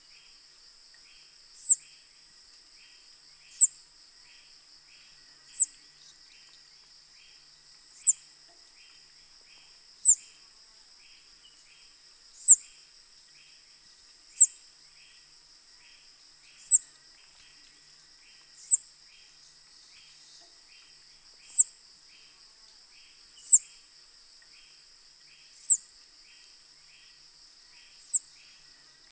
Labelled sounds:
Purple Honeycreeper (Cyanerpes caeruleus)
- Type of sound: song?